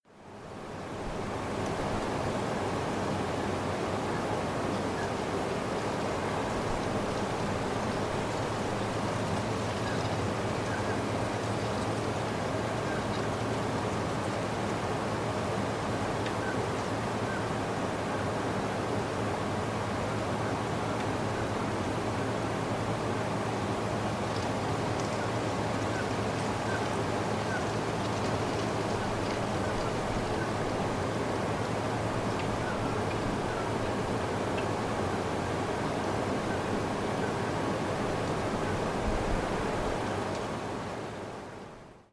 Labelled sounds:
Common Scoter (Melanitta nigra)
- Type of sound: nocturnal flight call
- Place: Kisa Kulla (near Kisa), Kinda Municipality, Östergötlands län, Sweden
- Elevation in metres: 130
- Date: 2021-04-07 00:10